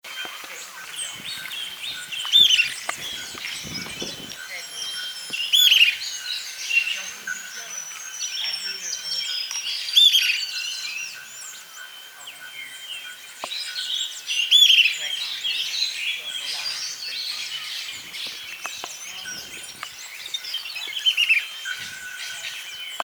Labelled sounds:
Scaled Woodcreeper (Lepidocolaptes squamatus)
- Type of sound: call
- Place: Macaé de Cima, Nova Friburgo, RJ, Brazil
- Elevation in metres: 950
- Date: 2017-10-28 12:30